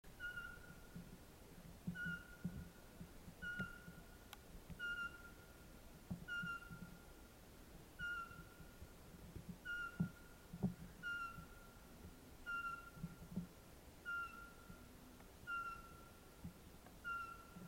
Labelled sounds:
Eurasian Pygmy Owl (Glaucidium passerinum)
- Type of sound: song
- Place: pucki, pomorskie, Poland
- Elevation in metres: 80
- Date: 2017-02-15 17:30